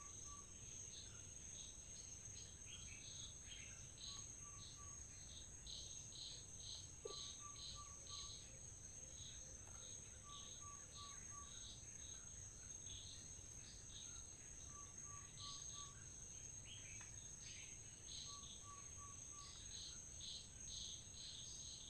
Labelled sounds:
African Pitta (Pitta angolensis)
- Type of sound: call